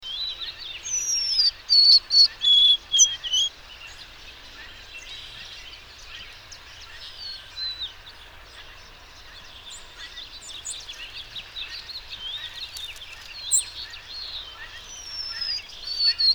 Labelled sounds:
Golden-crowned Sparrow (Zonotrichia atricapilla)
- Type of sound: call, subsong
- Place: Samish Island, Skagit Co., Washington, United States
- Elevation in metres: 10
- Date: 2011-04-22 06:40